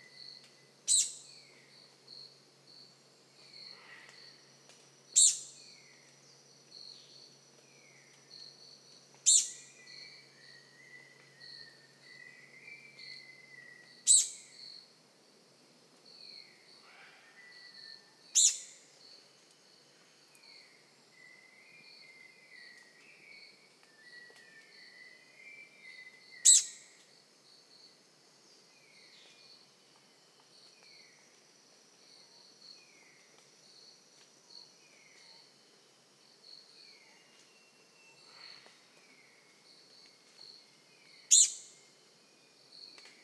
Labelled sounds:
Chestnut-belted Gnateater (Conopophaga aurita)
- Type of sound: song